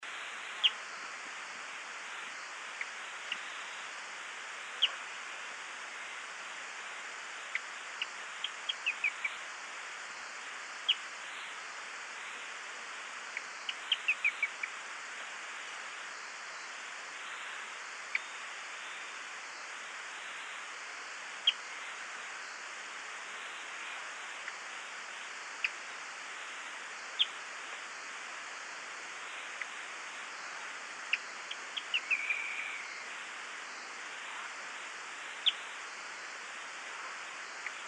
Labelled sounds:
Pearly-vented Tody-Tyrant (Hemitriccus margaritaceiventer)
- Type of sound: call, song
- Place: Rio Sucuriú, Três Lagoas, Mato Grosso do Sul, Brazil
- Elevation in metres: 290
- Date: 1998-09-06 9:01